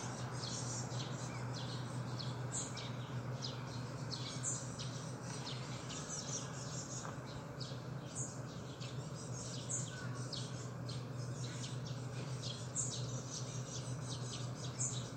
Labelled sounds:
Spotted Flycatcher (Muscicapa striata)
- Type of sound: call
- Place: Observatorielunden (near Stockholm), Stockholm Municipality, Stockholms län, Sweden
- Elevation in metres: 40
- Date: 2022-06-19 07:00